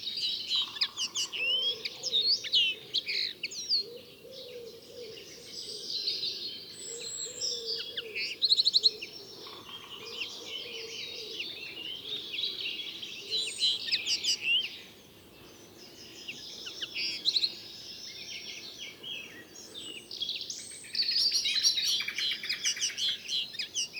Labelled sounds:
Common Linnet (Linaria cannabina)
- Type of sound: song